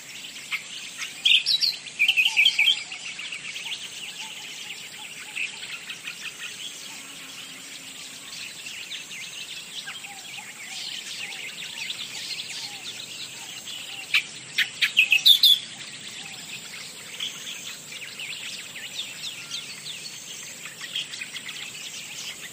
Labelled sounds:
Australian Reed Warbler (Acrocephalus australis)
- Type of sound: song
- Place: Nimalaica Wetland, Shire of Broome, Western Australia, Australia
- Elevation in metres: 10
- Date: 2016-06-30 07:32